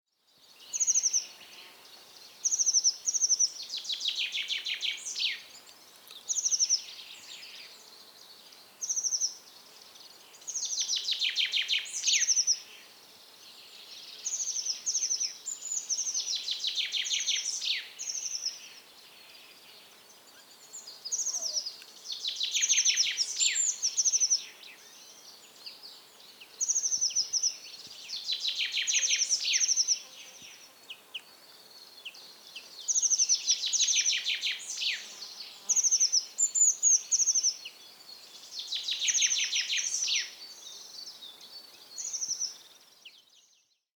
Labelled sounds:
Eurasian Blue Tit (Cyanistes caeruleus)
- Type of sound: call
- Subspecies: raddei
- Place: Darkesh, Maneh Va Samalqan, North Khorasan Province, Iran
- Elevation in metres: 1700
- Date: 2022-04-29 14:50